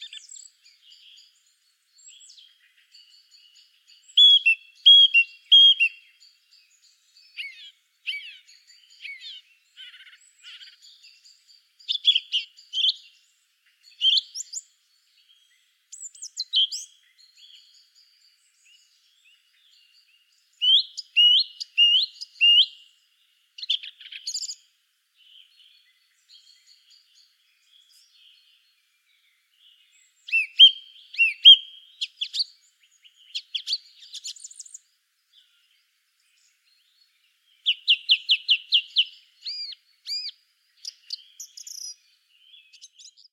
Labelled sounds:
Song Thrush (Turdus philomelos)
- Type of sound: song